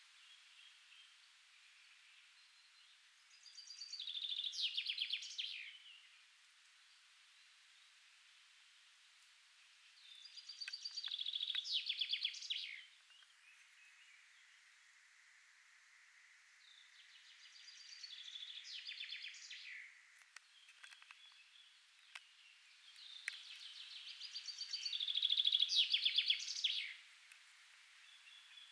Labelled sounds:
Common Chaffinch (Fringilla coelebs)
- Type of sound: song
- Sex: male
- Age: adult
- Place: Bautzen (near Elsterheide), Saxony, Germany
- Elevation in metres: 120
- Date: 2023-05-26 16:00
- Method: in the hand
- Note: AUDACITY : seulement ôté les artefacts que j'ai pu